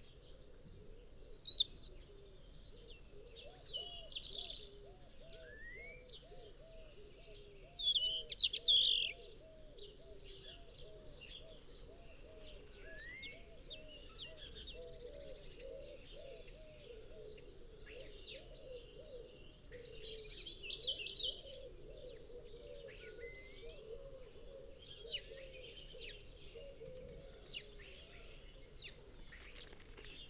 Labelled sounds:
European Robin (Erithacus rubecula)
- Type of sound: song